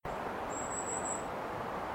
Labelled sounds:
Goldcrest (Regulus regulus)
- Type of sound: call
- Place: Gedser, Kroghage, Denmark
- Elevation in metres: 3
- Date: 2017-11-05 07:11
- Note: A volume increase applied, as well as noise reduction using Audacity. The value of presenting a single call from a feeding goldcrest? Well, sometimes this is all you hear for a long time and therefor a good exercise. And this must be one of the fundamental goals of XC – at least this is why I upload bird voice – for others to learn and myself to become better – when corrected